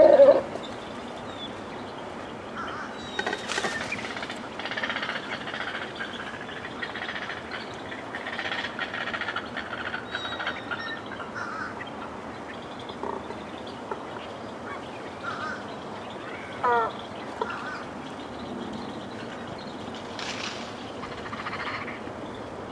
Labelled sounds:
Double-crested Cormorant (Nannopterum auritum)